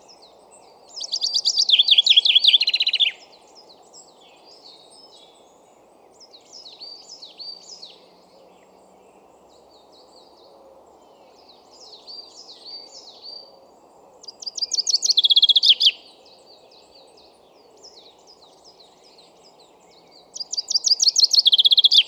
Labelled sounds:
Common Chaffinch (Fringilla coelebs)
- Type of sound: song